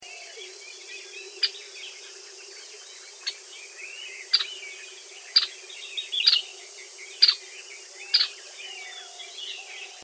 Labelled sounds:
Yellow-crowned Woodpecker (Leiopicus mahrattensis)
- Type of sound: call
- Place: Pale-Velsao, Goa, India
- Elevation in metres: 10
- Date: 2020-05-04 07:40